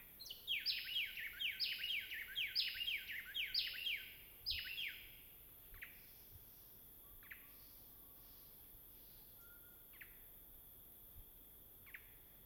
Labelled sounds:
Buff-breasted Wren (Cantorchilus leucotis)
- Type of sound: call
- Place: Santa Marta, Santa Marta, Magdalena, Colombia
- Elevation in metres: 20
- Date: 2017-10-01 05:30